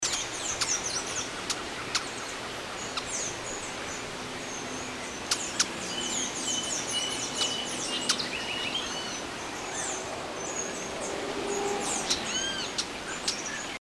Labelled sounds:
Rufous-tailed Hummingbird (Amazilia tzacatl)
- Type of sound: call
- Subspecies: tzacatl
- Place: Hotel Bougainvillea, San Jose, Costa Rica
- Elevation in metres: 1200
- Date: 2012-06-28
- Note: In flight while feeding